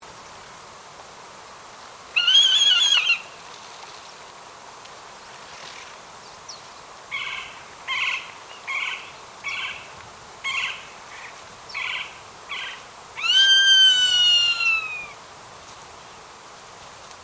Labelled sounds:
Zone-tailed Hawk (Buteo albonotatus)
- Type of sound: call
- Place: Date Creek Ranch (Private), Yavapai County, Arizona, United States
- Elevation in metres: 900
- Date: 2022-04-17 10:00